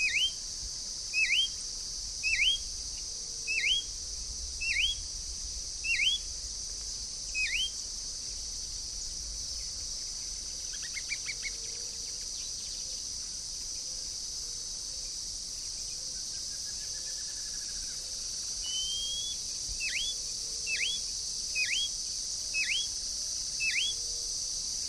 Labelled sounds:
Green-backed Becard (Pachyramphus viridis)
- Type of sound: song